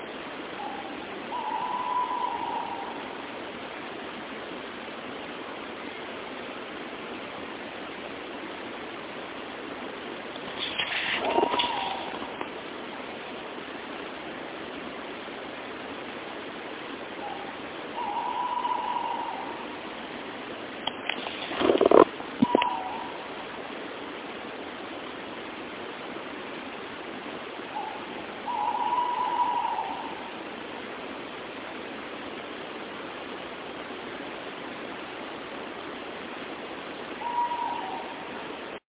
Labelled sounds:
Tawny Owl (Strix aluco)
- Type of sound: song
- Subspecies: aluco
- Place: Gmina Stara Kamienica, jeleniogórski, Województwo dolnośląskie, Poland
- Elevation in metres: 750
- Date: 2016-09-24 20:00
- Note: First time I heard the Strix aluco here. Area is mountain forest, elevation up to 1000 m, other species nesting include Haliaeetus albicilla, Buteo buteo and Corvus corax. Some minutes after listening to deer rut roaring - it was getting dark - I heard the Tawny owl